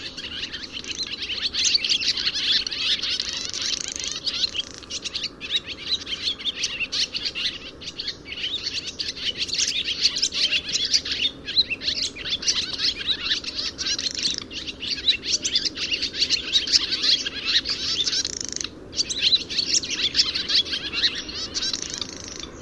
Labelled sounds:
Barn Swallow (Hirundo rustica)
- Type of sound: song